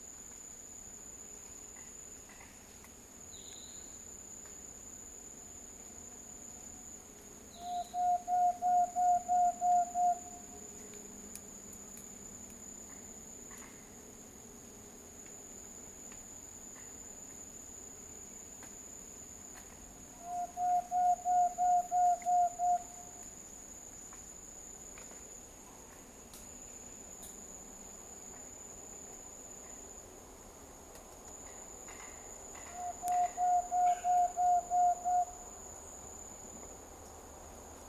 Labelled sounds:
Thrush-like Antpitta (Myrmothera campanisona)
- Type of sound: song